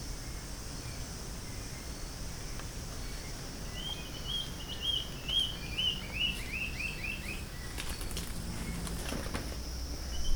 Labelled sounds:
Brown-billed Scythebill (Campylorhamphus pusillus)
- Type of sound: song